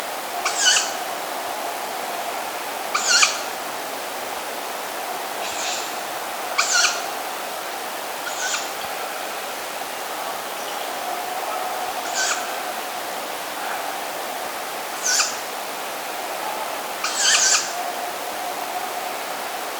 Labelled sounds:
Tawny Owl (Strix aluco)
- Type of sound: begging call
- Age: juvenile
- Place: Tsvety Microrayon (near Nizhnij Novgorod), Nizhny Novgorod Urban Okrug, Nizhegorodskaya oblast', Russian Federation
- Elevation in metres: 180
- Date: 2020-04-07 20:30